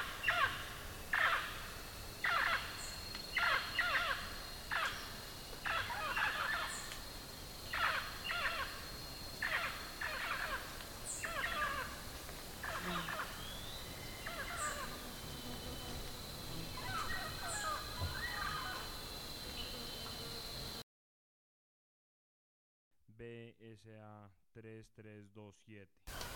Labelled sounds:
Southern Mealy Amazon (Amazona farinosa)